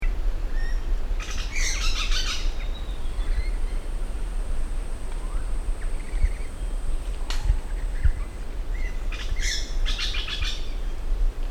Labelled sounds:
White-streaked Honeyeater (Trichodere cockerelli)
- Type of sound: call
- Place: Iron Range National Park, QLD, Australia
- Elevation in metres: 100